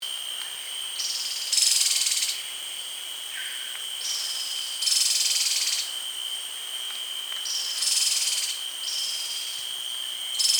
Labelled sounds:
Spot-backed Antbird (Hylophylax naevius)
- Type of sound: call
- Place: Cristalino Jungle Lodge-Taboca Trail, Alta Floresta, Mato Grosso, Brazil
- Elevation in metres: 260
- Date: 2018-10-27 08:30